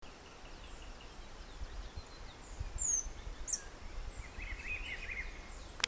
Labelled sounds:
Scale-throated Hermit (Phaethornis eurynome)
- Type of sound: song
- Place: Divino, Minas Gerais, Brazil
- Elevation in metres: 1000
- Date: 2013-12-01 10:00